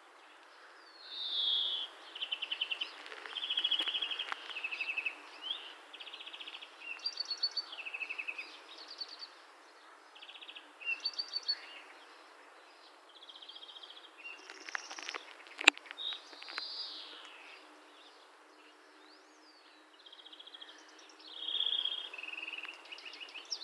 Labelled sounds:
European Greenfinch (Chloris chloris)